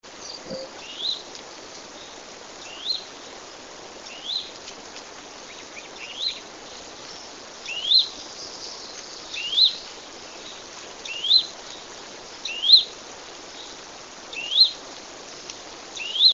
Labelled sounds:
Western Bonelli's Warbler (Phylloscopus bonelli)
- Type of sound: call
- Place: Domaine du Rey, Lignairolles, France
- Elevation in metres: 225
- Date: 2008-05-20